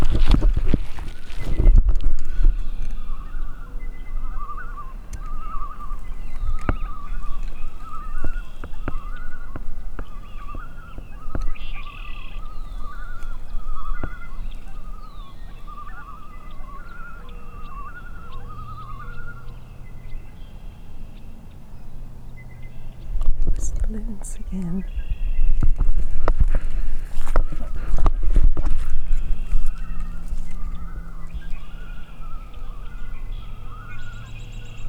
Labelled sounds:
Common Loon (Gavia immer)
- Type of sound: duet, song
- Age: adult
- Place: Little Fumee Lake, Dickinson County, Michigan, United States
- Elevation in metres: 1078
- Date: 2021-04-28 08:00
- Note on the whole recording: Recorded soon after rain stopped while it was still overcast from a pair of birds swimming at far end of lake, several hundreds of meters from my location. Occasionally one or the other would rise up and flap its wings without leaving the water. They were within a meter of each other most of the time, but no copulation observed. They are known to breed in the Upper Peninsula of Michigan, which is where Dickinson County is located, but this is the southern edge of the breeding range. About 10 minutes after this recording, they flew together and landed in another part of the lake where they were no longer visible to me, but continued to vocalize with the same calls. I did not hear any of the long yodel-wails that are also made by the species